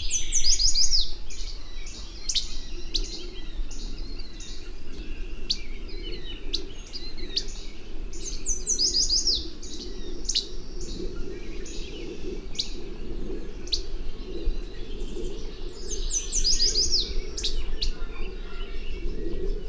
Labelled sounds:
American Yellow Warbler (Setophaga aestiva)
- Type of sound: song